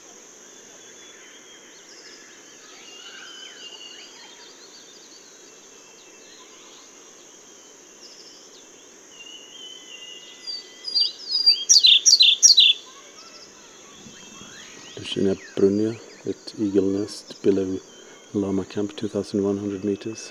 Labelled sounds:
Indian Blue Robin (Larvivora brunnea)
- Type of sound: song